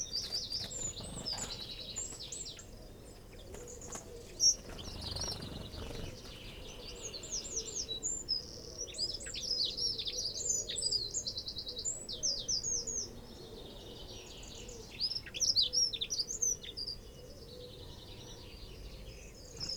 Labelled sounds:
Dunnock (Prunella modularis)